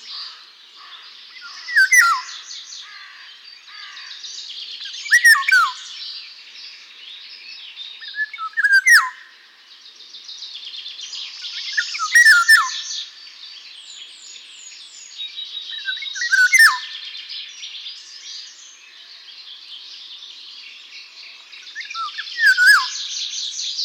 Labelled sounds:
Eurasian Golden Oriole (Oriolus oriolus)
- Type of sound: song